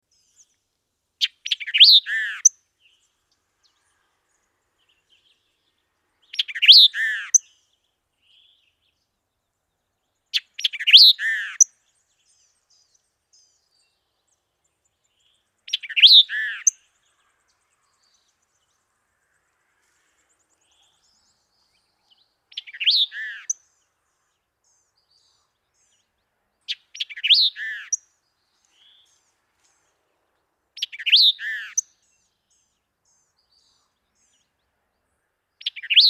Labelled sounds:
Thick-billed Vireo (Vireo crassirostris)
- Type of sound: song
- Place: S.C. Bootle Highway, North Abaco, Bahamas
- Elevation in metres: 0
- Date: 2016-05-20 08:50
- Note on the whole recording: songs from a bird moving at eye-level in dense, viny growth adjacent to mangrove forest